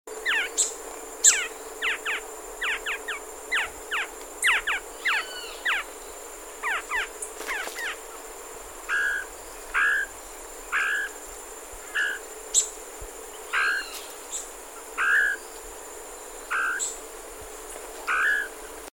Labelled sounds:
Plain Antvireo (Dysithamnus mentalis)
- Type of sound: nyurr
- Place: PROCOSARA, PN San Rafael, Paraguay
- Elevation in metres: 300
- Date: 2007-03-29
- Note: male call changes when recorder stood between bird and its mate: score for first call type